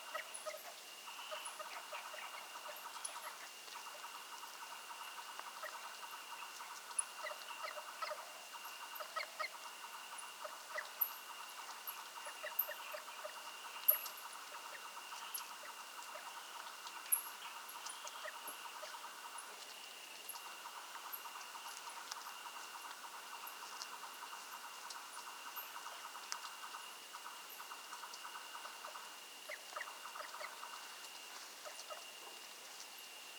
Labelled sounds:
Griffon Vulture (Gyps fulvus)
- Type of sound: call